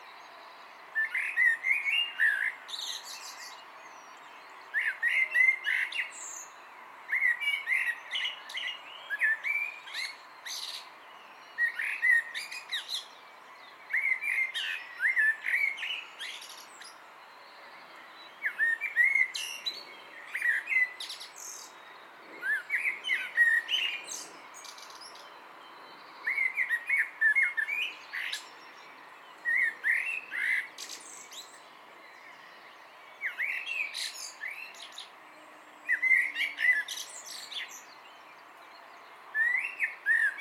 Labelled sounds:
Common Blackbird (Turdus merula)
- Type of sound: song